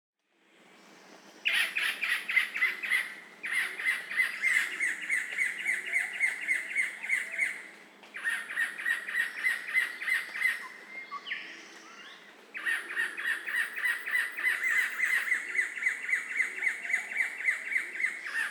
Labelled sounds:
Buff-breasted Paradise Kingfisher (Tanysiptera sylvia)
- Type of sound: song
- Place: Julatten, Mareeba Shire, Queensland, Australia
- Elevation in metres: 440
- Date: 2020-01-14 08:00